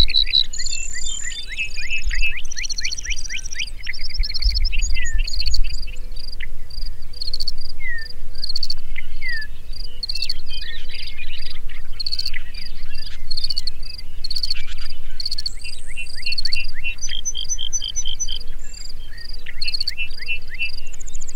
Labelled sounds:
Lark Bunting (Calamospiza melanocorys)
- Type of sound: song